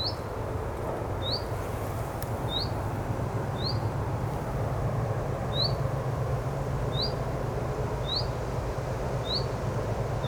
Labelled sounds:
Common Redstart (Phoenicurus phoenicurus)
- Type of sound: call